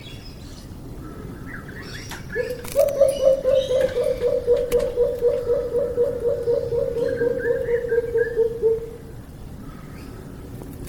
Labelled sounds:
Pheasant Coucal (Centropus phasianinus)
- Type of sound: call
- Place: Moorooka, Australia
- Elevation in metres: 60
- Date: 2010-09-26 07:17